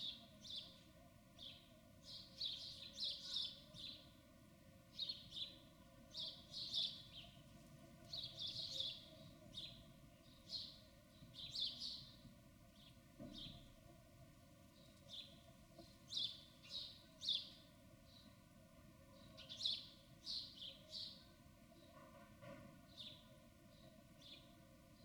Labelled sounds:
House Sparrow (Passer domesticus)